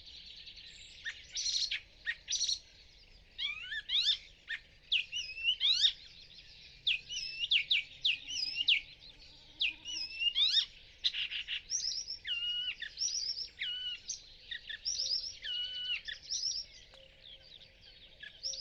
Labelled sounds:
Icterine Warbler (Hippolais icterina)
- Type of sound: song